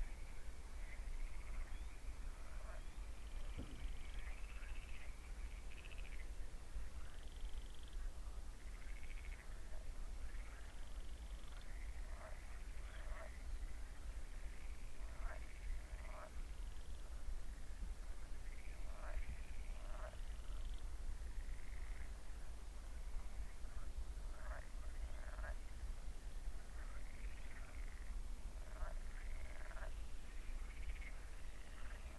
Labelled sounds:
Baillon's Crake (Zapornia pusilla)